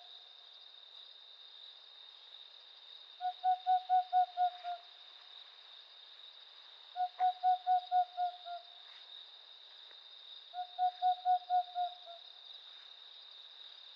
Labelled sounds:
Whiskered Screech Owl (Megascops trichopsis)
- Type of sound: song